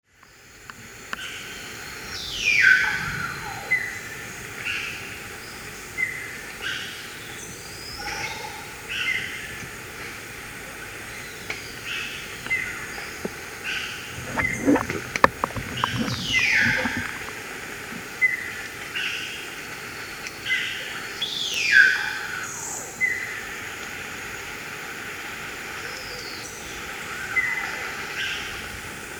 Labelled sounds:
Casqued Oropendola (Cacicus oseryi)
- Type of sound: call
- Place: Napo: Campococha area, Ecuador
- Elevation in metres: 640
- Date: 1995-09-29 12:50